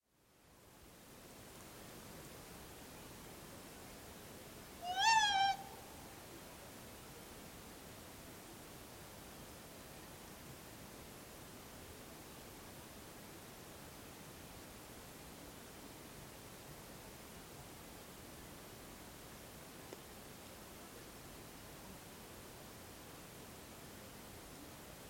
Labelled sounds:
Boreal Owl (Aegolius funereus)
- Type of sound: call
- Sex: male
- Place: Chełmsko Śląskie, Gmina Lubawka, Lower Silesian Voivodenship, Poland
- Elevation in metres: 650
- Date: 2014-04-05 21:30
- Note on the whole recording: Call of male, reduced noise, intervals between vocalizations not shortened